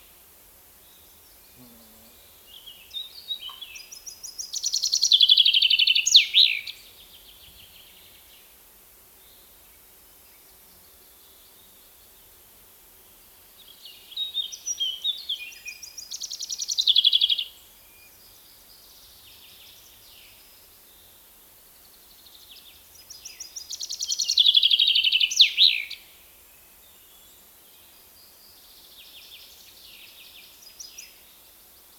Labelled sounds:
Common Chaffinch (Fringilla coelebs)
- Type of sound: song